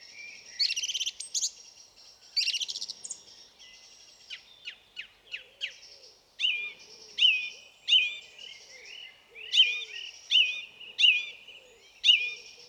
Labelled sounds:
Song Thrush (Turdus philomelos)
- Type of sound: song